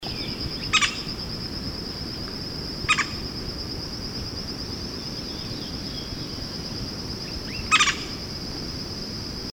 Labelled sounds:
Guayaquil Woodpecker (Campephilus gayaquilensis)
- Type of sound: call
- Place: El Oro: Reserva Buenaventura 9 km WNW Piñas, Ecuador
- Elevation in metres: 900
- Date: 1991-04-17 7:00